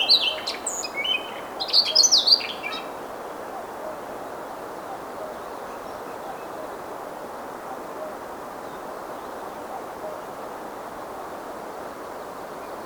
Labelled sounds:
Siberian Rubythroat (Calliope calliope)